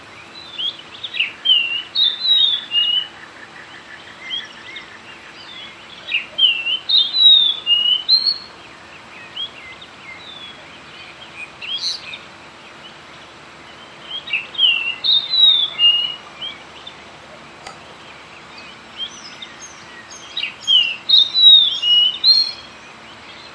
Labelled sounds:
Variable Oriole (Icterus pyrrhopterus)
- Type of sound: song
- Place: Setor Samambaia, mata seca, perto da UFG-Agronomia, Goiânia-Goiás, Brazil
- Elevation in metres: 750
- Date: 2020-09-11 5:57